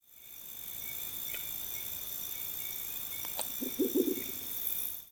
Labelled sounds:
Tawny-browed Owl (Pulsatrix koeniswaldiana)
- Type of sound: song
- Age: adult
- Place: Parque Provincial Cruce Caballero, Misiones, Argentina
- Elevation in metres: 650
- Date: 2018-02-24 21:05
- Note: Un individuo vocalizando en estrato medio, borde de selva, con presencia de Pino Paraná (Araucaria angustifolia)